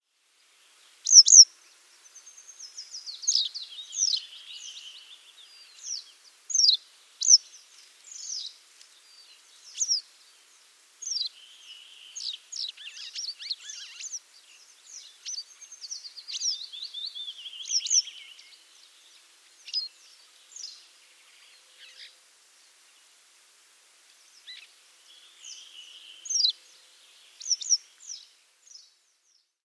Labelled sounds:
Western Yellow Wagtail (Motacilla flava)
- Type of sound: song
- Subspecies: thunbergi
- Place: Kolari, Tunturi Lapland, Lapland, Finland
- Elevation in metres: 180
- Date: 2017-06-18 16:00